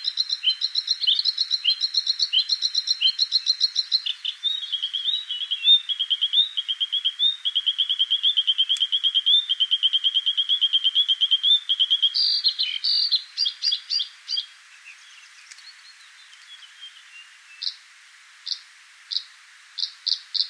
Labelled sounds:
Bluethroat (Luscinia svecica)
- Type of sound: song